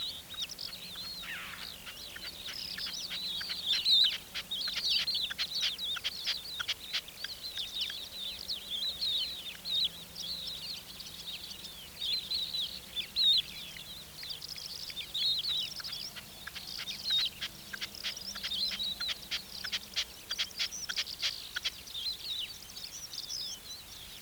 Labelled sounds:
Red-legged Partridge (Alectoris rufa)
- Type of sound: song
- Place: Campo de Belchite (near Codo), Zaragoza, Aragon, Spain
- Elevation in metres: 260
- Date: 2022-05-18 05:30